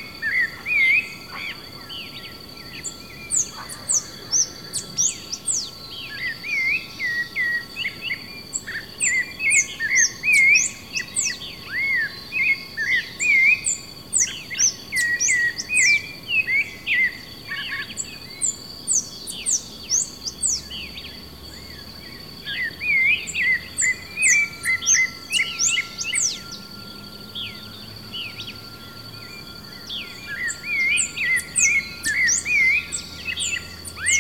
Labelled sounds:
Rufous-bellied Thrush (Turdus rufiventris)
- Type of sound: song